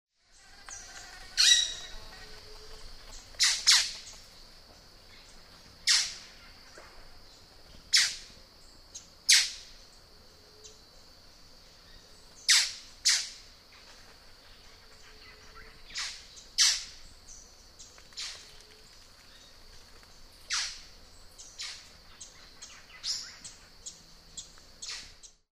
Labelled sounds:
Black-headed Saltator (Saltator atriceps)
- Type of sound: call
- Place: Finca El Zur, Escuintla, Guatemala
- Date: 2024-02-10 09:00